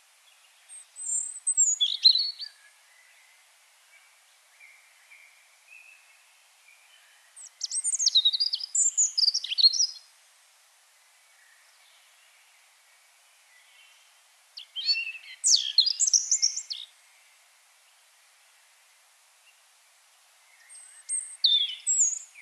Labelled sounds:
European Robin (Erithacus rubecula)
- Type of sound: song